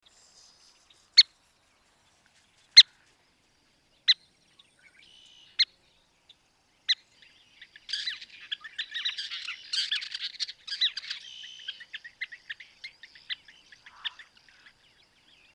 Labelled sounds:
Scissor-tailed Flycatcher (Tyrannus forficatus)
- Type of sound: call
- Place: US-83, Real Co., Texas, United States
- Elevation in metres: 700
- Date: 2013-04-16 11:00
- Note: calls from a pair of birds in response to playback. Most of the calls given right the pair landed next to each other upon flying in responding to playback, though some of the calls given in flight. Habitat was mostly open fields with some scattered clumps of oaks